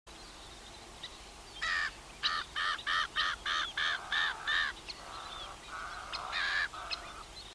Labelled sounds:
Slender-billed Gull (Chroicocephalus genei)
- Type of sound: call
- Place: salinas de bonanza, sanlúcar de barrameda, cádiz, andalucía, Spain
- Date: 2016-08-07